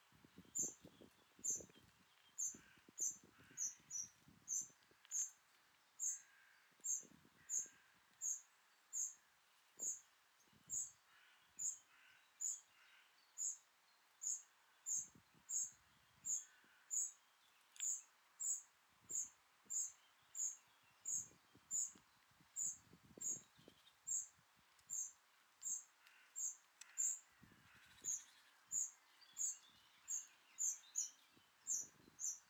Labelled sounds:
Common Cuckoo (Cuculus canorus)
- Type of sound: begging call
- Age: juvenile
- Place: Dresden, Saxony, Germany
- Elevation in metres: 110
- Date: 2023-07-05 07:00
- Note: Calling young Cuculus canorus in shrubbery - eventually fed by Acrocephalus palustris with insects